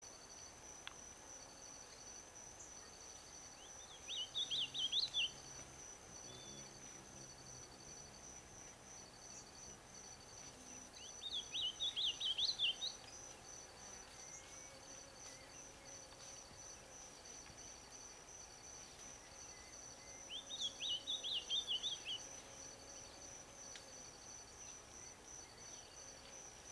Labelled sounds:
Ultramarine Grosbeak (Cyanoloxia brissonii)
- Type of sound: song
- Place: Tapira-MG, Brazil
- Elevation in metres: 900
- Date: 2010-04-17